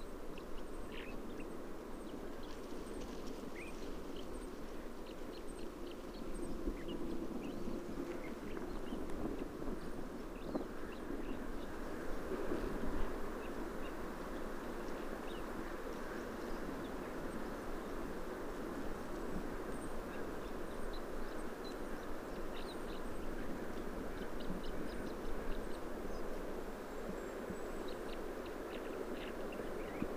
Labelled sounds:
Red Crossbill (Loxia curvirostra)
- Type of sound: song